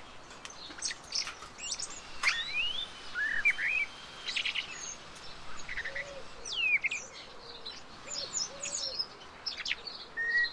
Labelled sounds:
Common Blackbird (Turdus merula)
- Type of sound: subsong